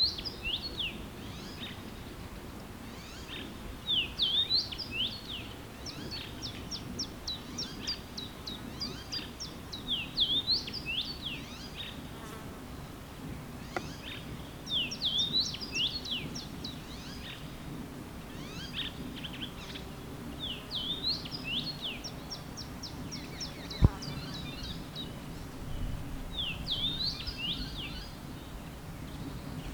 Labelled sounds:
Common Rosefinch (Carpodacus erythrinus)
- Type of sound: song